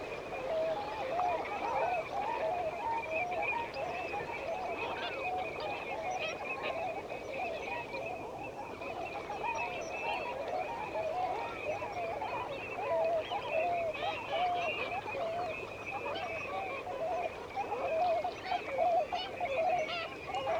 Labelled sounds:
Tundra Swan (Cygnus columbianus)